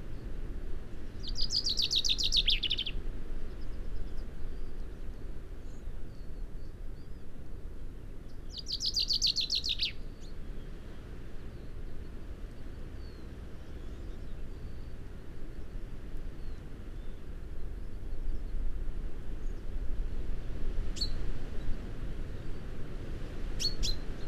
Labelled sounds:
Common Chaffinch (Fringilla coelebs)